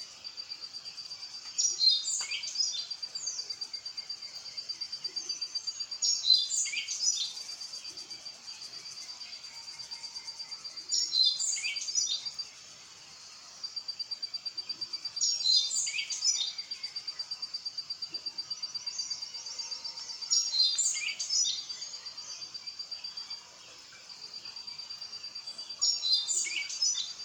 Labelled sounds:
Orange-billed Nightingale-Thrush (Catharus aurantiirostris)
- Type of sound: song